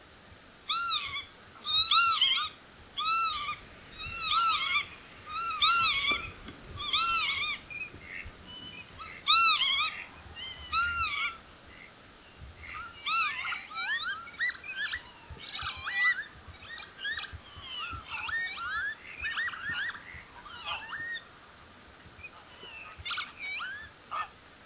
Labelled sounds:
Northern Lapwing (Vanellus vanellus)
- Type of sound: flight call, song
- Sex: female, male
- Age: adult
- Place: Fjerritslev, Jammerbugt Municipality, North Denmark Region, Denmark
- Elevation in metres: 0
- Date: 2021-04-11 11:49
- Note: Two birds flying over their territory chasing off a crow